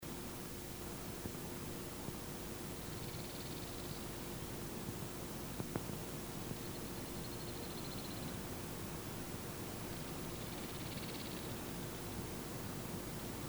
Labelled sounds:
Rusty-crowned Tit-Spinetail (Leptasthenura pileata)
- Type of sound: song
- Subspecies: pileata
- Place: Lima: Above Hortigal, Peru
- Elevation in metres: 4000
- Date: 1987-03-08
- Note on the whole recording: Ref. tape 2A 475-485, 2B 2-, -19